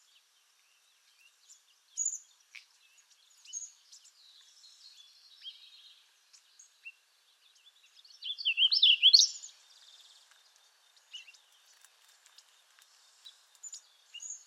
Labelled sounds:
American Bushtit (Psaltriparus minimus)
- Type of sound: call